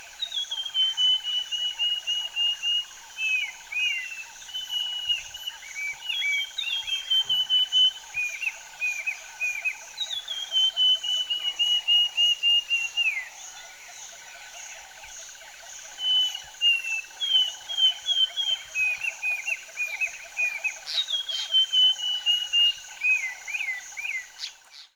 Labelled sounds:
Bearded Scrub Robin (Cercotrichas quadrivirgata)
- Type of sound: song
- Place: Hwange, Matabeleland North Province, Zimbabwe
- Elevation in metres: 850
- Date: 2018-11-27 06:00